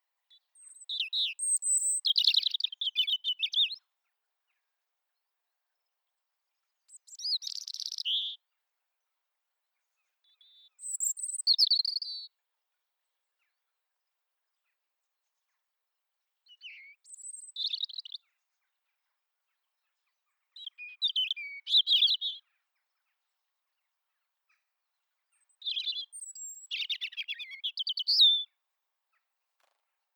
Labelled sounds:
European Robin (Erithacus rubecula)
- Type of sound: song
- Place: Underhill Farm, Peak National Park, Staffordshire, England, United Kingdom
- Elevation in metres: 340
- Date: 2018-03-08 12:00
- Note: S/N 100, XY, PCM D100